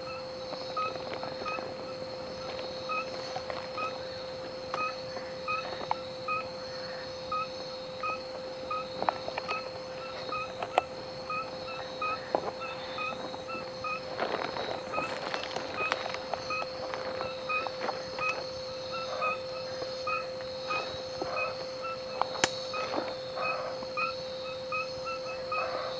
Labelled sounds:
Painted Ant-nest Frog (Lithodytes lineatus)